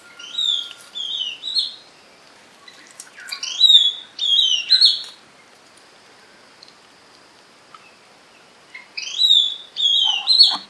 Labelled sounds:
Ringed Antpipit (Corythopis torquatus)
- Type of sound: song
- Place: Araguaína, State of Tocantins Campus UFT, Brazil
- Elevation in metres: 260
- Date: 2019-07-18 6:57